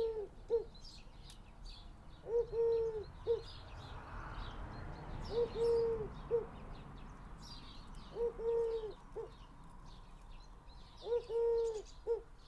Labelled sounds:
Eurasian Collared Dove (Streptopelia decaocto)